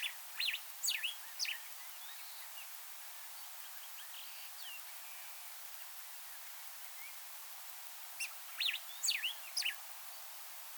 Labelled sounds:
Diuca Finch (Diuca diuca)
- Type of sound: begging call